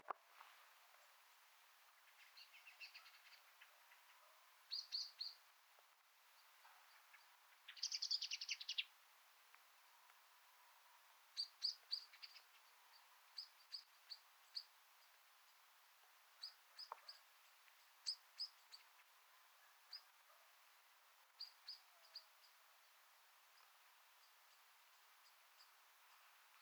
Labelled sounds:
Common Blackbird (Turdus merula)
- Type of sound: call
- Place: Segarra (near Sant Guim de Freixenet), Lleida, Catalunya, Spain
- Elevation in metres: 700
- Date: 2021-01-19 18:23
- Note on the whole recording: Various neighbouring choirs of Turdus merula calling during twilight